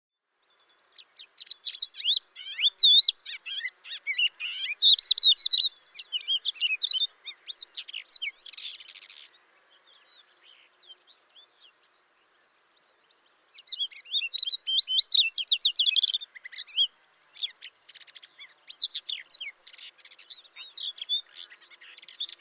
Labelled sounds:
Thekla's Lark (Galerida theklae)
- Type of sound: song
- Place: São João Baptista, Castelo de Vide, Portalegre, Portugal
- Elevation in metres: 320
- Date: 2018-05-07 10:30